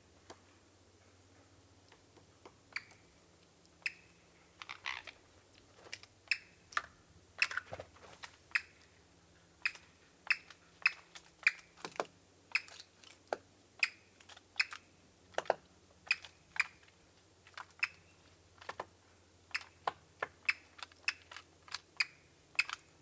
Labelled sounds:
Black-backed Woodpecker (Picoides arcticus)